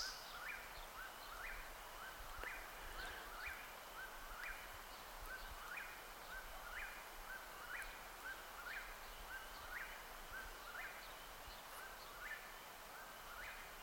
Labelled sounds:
Eastern Whip-poor-will (Antrostomus vociferus)
- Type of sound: song
- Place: Ten Mile River Scout Reservation, Narrowsburg, Tusten, New York, United States
- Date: 2016-05-14 4:35